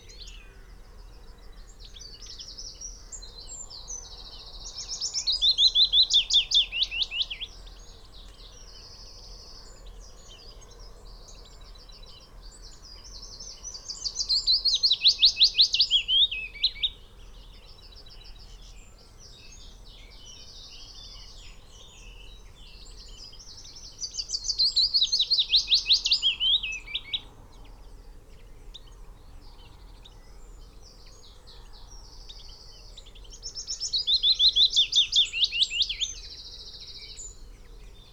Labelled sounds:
Willow Warbler (Phylloscopus trochilus)
- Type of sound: song